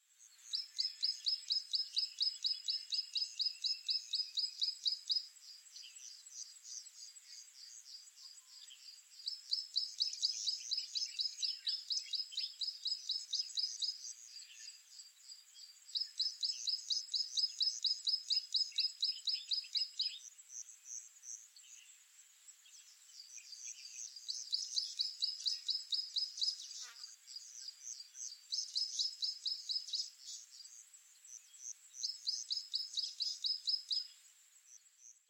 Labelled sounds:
Tawny-flanked Prinia (Prinia subflava)
- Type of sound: call, song
- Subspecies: subflava
- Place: Ngalou, Palmarin, Fatick, Senegal
- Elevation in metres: 10
- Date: 2016-08-20 08:00